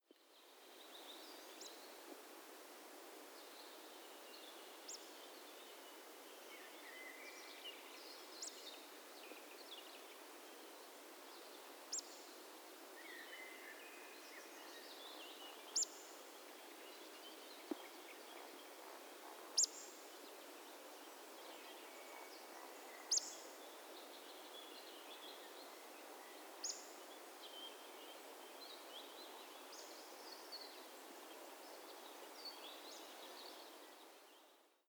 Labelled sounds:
Eurasian Woodcock (Scolopax rusticola)
- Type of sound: song
- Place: Gmina Wyry (near Wyry), mikołowski, śląskie, Poland
- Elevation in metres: 260
- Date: 2020-05-23 20:53